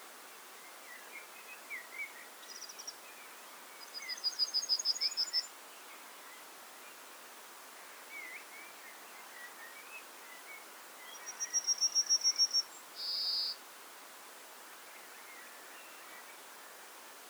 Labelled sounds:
Yellowhammer (Emberiza citrinella)
- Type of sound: song